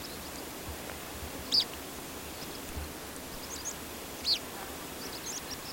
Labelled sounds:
Richard's Pipit (Anthus richardi)
- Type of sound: call
- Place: Hoburgen, Gotland (Udden), Sweden
- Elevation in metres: 1
- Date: 2013-09-18 08:30